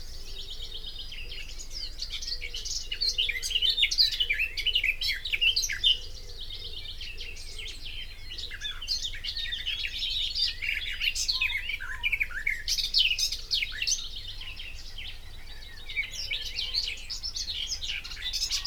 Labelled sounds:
Garden Warbler (Sylvia borin)
- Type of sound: song